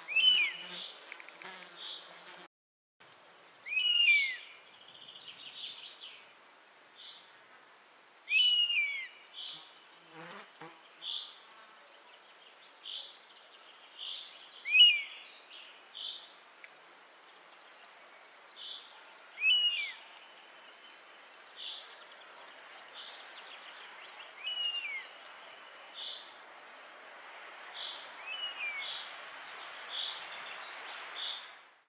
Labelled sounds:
European Honey Buzzard (Pernis apivorus)
- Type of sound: flight call